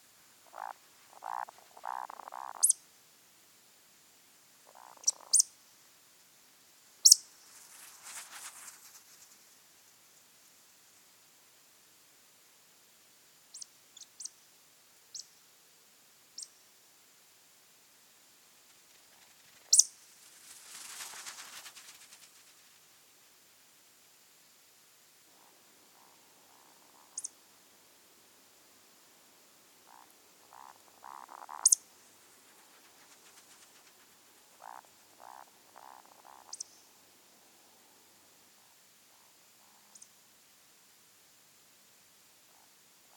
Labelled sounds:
Eurasian Woodcock (Scolopax rusticola)
- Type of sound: call, song
- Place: Poigny-la-Forêt, Yvelines, Île-de-France, France
- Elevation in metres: 150
- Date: 2021-04-23 23:00